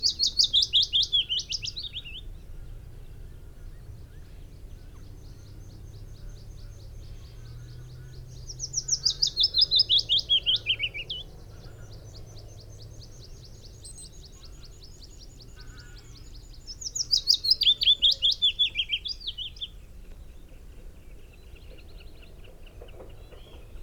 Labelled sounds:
Willow Warbler (Phylloscopus trochilus)
- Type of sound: song
- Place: Argyll and Bute, Scotland, United Kingdom
- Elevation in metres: 0
- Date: 2018-05-23 06:58